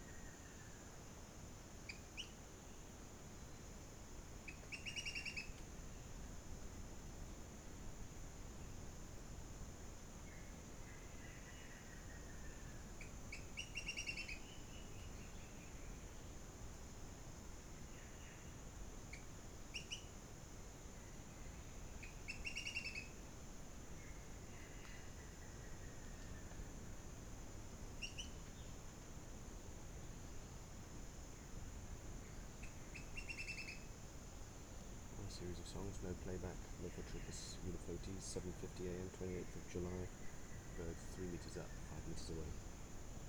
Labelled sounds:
Long-crested Pygmy Tyrant (Lophotriccus eulophotes)
- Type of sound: song